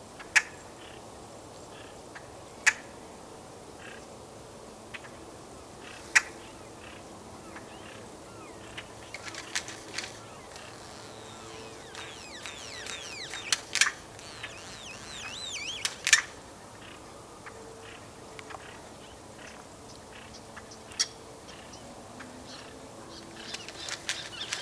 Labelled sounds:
Great-tailed Grackle (Quiscalus mexicanus)
- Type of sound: call